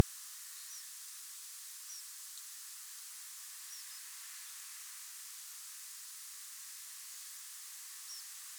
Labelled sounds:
Tree Pipit (Anthus trivialis)
- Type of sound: flight call
- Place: Maarn, Utrechtse Heuvelrug, Utrecht, Netherlands
- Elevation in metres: 10
- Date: 2019-08-31 05:00